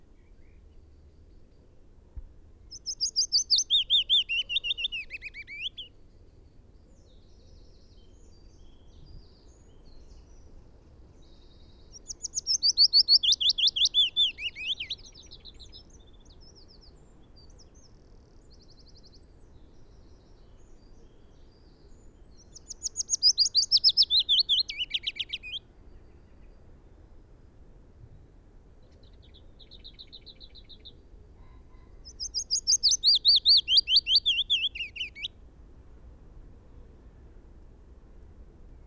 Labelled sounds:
Willow Warbler (Phylloscopus trochilus)
- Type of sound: song
- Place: Ryedale District (near West Lutton), North Yorkshire, England, United Kingdom
- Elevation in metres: 100
- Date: 2016-05-01 07:44